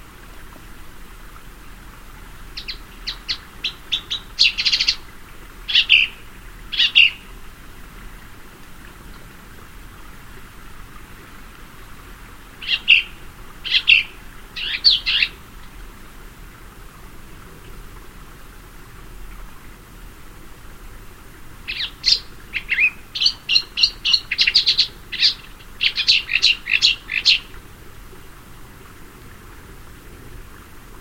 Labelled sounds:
Marsh Warbler (Acrocephalus palustris)
- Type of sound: song